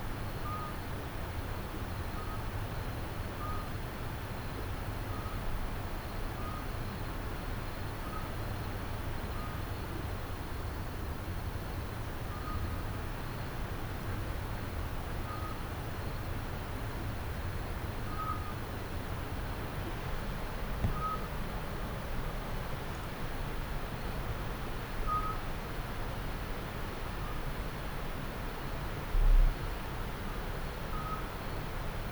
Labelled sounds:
Eurasian Scops Owl (Otus scops)
- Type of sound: song
- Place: Trento (near Sopramonte), Trentino, Trentino-Alto Adige, Italy
- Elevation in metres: 600
- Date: 2020-05-06 22:30
- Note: Heard from home: 2 males singing